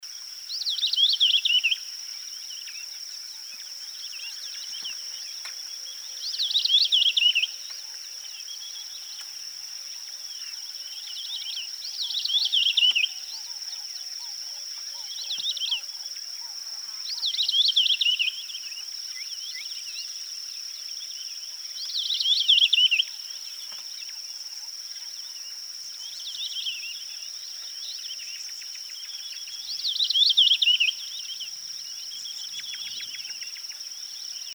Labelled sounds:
Ashy Cisticola (Cisticola cinereolus)
- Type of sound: song
- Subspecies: schillingsi
- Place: Tsavo West National Park, Taita-Taveta County, Kenya
- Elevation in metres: 900
- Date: 2018-12-09 09:44